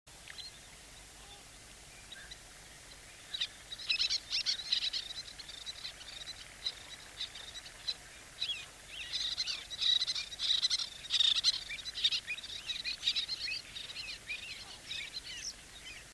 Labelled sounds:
Little Tern (Sternula albifrons)
- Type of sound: flight call
- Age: juvenile
- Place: salinas de bonanza, sanlúcar de barrameda, cádiz, andalucía, Spain
- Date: 2016-08-07